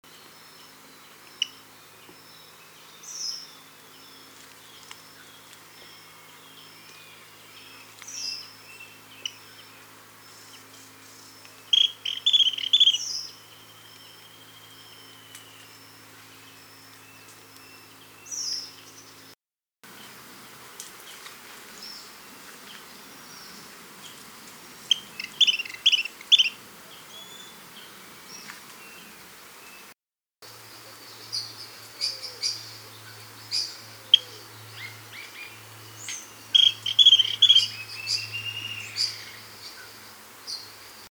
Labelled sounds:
Hangnest Tody-Tyrant (Hemitriccus nidipendulus)
- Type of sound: call, song
- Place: 6km north of Perequê, RJ, Brazil
- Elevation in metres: 20
- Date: 2002-08-01 11:24
- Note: dense secondary scrub - 3 cuts of same two birds - the first cut is a duplicate of XC81585